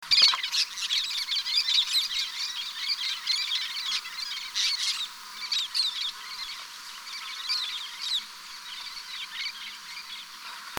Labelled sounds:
Plain Parakeet (Brotogeris tirica)
- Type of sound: flight call
- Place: Porto Seguro, Bahia, Brazil
- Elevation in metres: 80
- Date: 2017-05-17 07:00